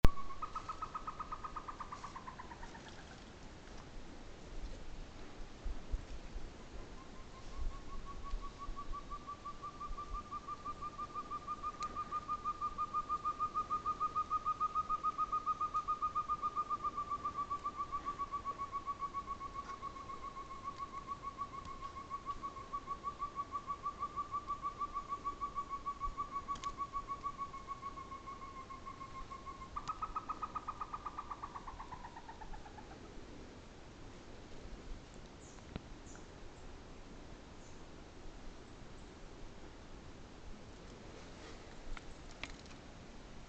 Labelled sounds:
Short-tailed Antthrush (Chamaeza campanisona)
- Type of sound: song
- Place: Poções, Bahia, Brazil
- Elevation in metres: 1000
- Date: 2016-07-19 05:00